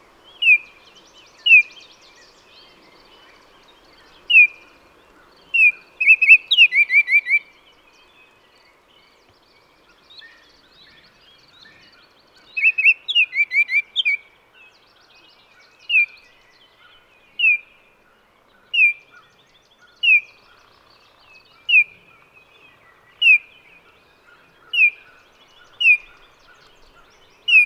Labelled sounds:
Baltimore Oriole (Icterus galbula)